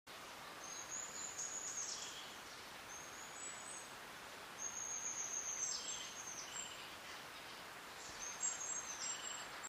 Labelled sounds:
European Crested Tit (Lophophanes cristatus)
- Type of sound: song
- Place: cerca de galaroza, huelva, andalucía, Spain
- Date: 2015-10-21
- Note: La grabación ha sido realizada en los alrededores de una casa que casi siempre está sin habitar, donde hay un bosquete de árboles de ribera y castaños además de una alberca